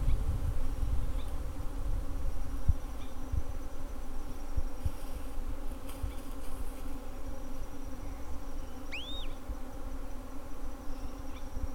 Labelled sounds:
Long-tailed Tyrant (Colonia colonus)
- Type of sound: song